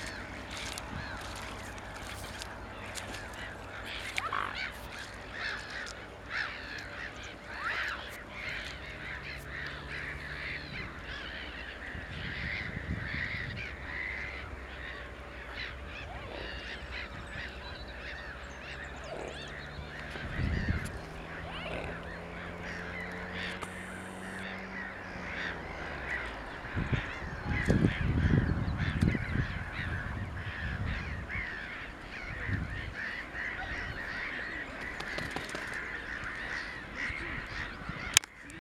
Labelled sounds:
Mute Swan (Cygnus olor)
- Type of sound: call